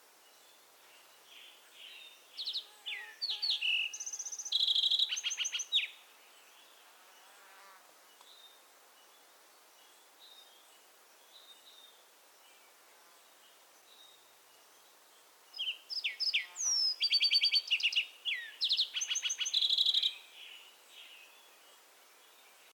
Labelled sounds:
Lark Sparrow (Chondestes grammacus)
- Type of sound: song